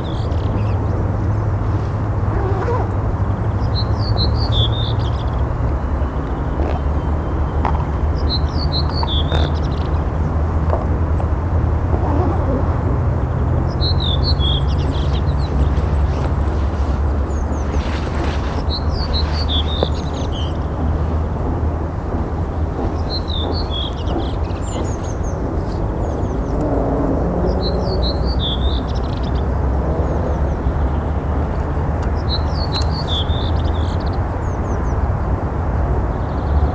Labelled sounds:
Redwing (Turdus iliacus)
- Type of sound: song